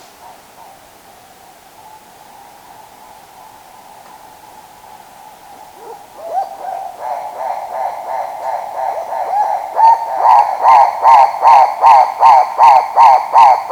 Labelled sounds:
Livingstone's Turaco (Tauraco livingstonii)
- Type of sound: song